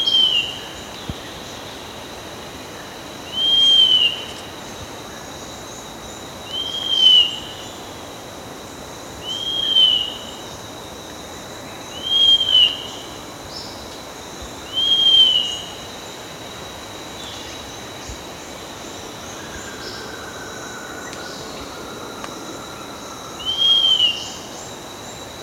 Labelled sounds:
Tawny-crowned Greenlet (Tunchiornis ochraceiceps)
- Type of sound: song